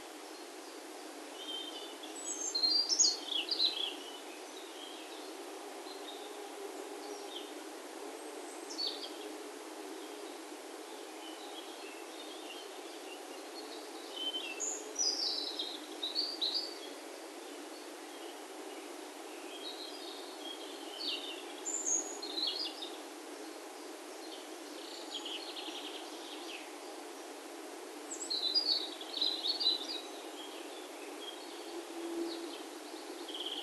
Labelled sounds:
European Robin (Erithacus rubecula)
- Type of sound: song